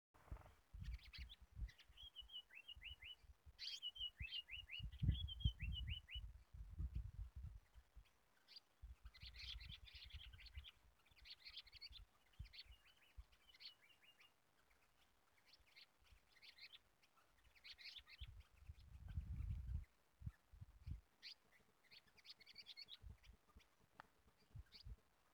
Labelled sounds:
African Paradise Flycatcher (Terpsiphone viridis)
- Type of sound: call, song
- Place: kwakilusu, oloitoktok, Kenya
- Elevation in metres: 1400
- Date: 2017-10-25 18:22
- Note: 3 individual perching on a small tree near an erosion gulley